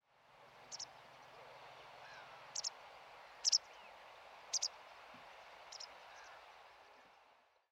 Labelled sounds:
White Wagtail (Motacilla alba)
- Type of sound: call
- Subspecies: alba
- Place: Ottenby, Öland, Sweden
- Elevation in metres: 0
- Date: 2023-09-10 10:00